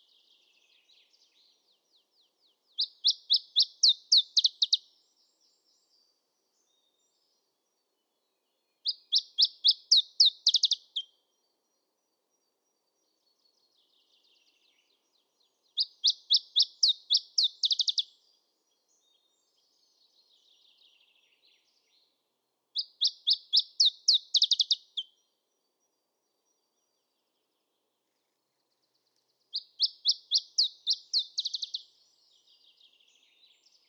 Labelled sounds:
Iberian Chiffchaff (Phylloscopus ibericus)
- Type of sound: song